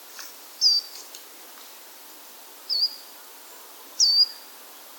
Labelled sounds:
Coal Tit (Periparus ater)
- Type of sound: call
- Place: Laakdal, Limburg, Vlaanderen, Belgium
- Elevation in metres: 40
- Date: 2017-11-06 14:30